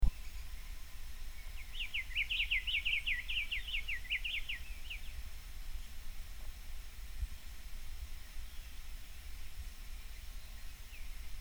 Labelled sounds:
Diademed Tanager (Stephanophorus diadematus)
- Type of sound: song
- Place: Forestal Belga (Cruce Caballero), San Pedro, Misiones, Argentina
- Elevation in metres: 420
- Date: 2019-10-14 10:00
- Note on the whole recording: BLL525-11 "AVES ARGENTINAS/AOP Inventario Fauna"